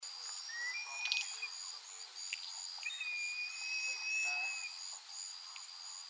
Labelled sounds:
Black-collared Hawk (Busarellus nigricollis)
- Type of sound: begging call
- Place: Bahiazinho, Pousada Caiman, Matto Grosso do Sul state, Brazil
- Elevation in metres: 190
- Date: 2006-03-14 18:20
- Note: Natural vocalizations from a juvenile, presumably begging from nearby adults. At edge of small lake in Pantanal